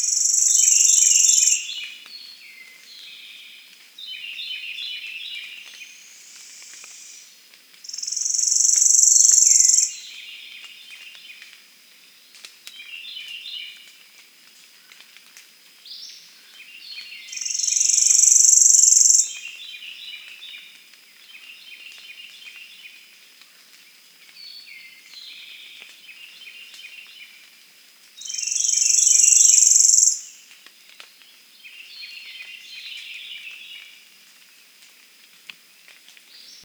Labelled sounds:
Worm-eating Warbler (Helmitheros vermivorum)
- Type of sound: song